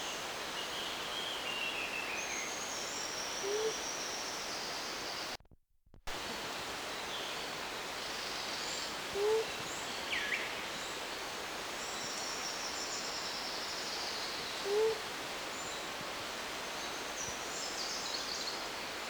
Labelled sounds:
Scaly Ground Roller (Geobiastes squamiger)
- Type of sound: song